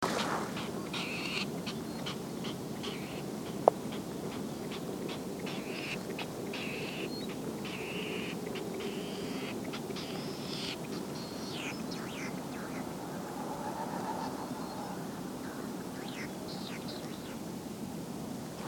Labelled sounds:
Latham's Snipe (Gallinago hardwickii)
- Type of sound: song
- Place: Vaninskiy rayon, Khabarovsk Krai, Russian Federation
- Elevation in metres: 0
- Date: 2013-06-16 11:00